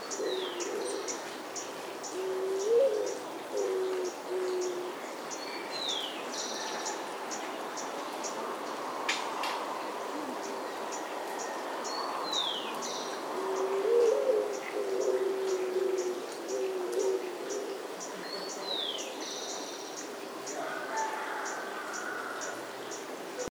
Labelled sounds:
Eared Dove (Zenaida auriculata)
- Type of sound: song